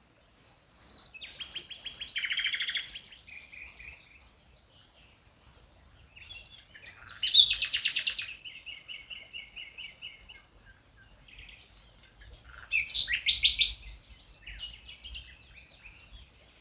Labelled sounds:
Common Nightingale (Luscinia megarhynchos)
- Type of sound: song